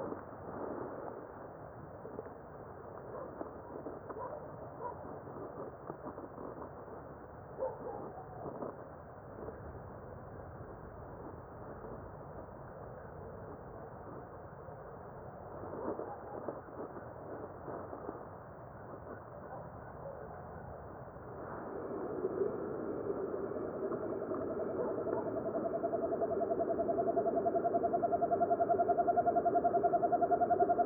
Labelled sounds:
Yungas Screech Owl (Megascops hoyi)
- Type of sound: call